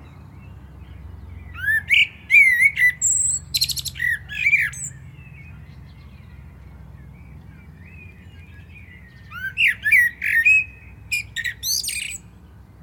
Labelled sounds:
Common Blackbird (Turdus merula)
- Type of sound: song